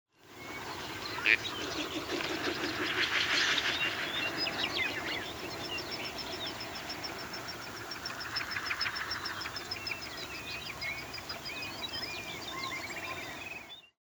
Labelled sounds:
Gadwall (Mareca strepera)
- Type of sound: flight call
- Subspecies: strepera
- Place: Benton Lake NWR, Great Falls, Montana, United States
- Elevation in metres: 1100
- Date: 2011-05-31 13:11